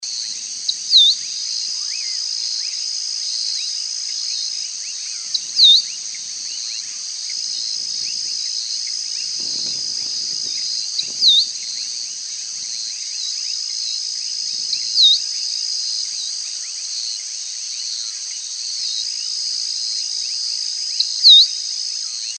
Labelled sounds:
Spot-tailed Nightjar (Hydropsalis maculicaudus)
- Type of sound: song
- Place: Pantanal Wildlife Center, MT, Brazil
- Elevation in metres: 120
- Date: 2006-10-07 20:40
- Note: Singing from dense grass in a cow pasture